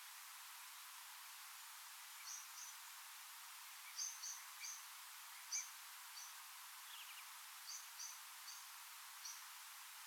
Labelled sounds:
Common Blackbird (Turdus merula)